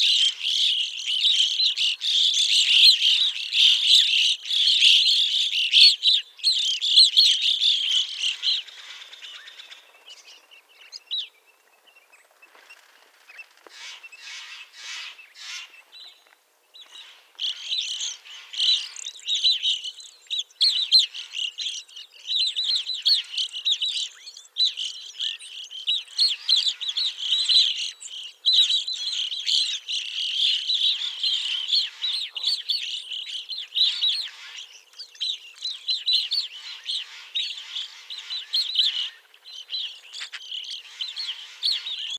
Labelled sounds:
Evening Grosbeak (Hesperiphona vespertina)
- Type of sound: call